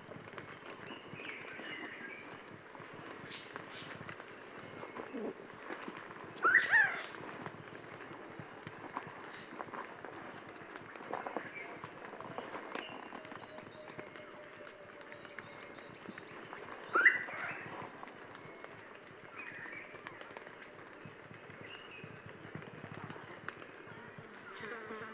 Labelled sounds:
African Pitta (Pitta angolensis)
- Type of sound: song